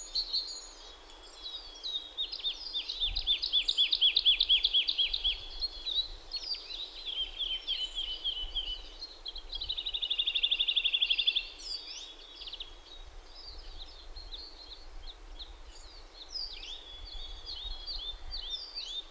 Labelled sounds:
Woodlark (Lullula arborea)
- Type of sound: song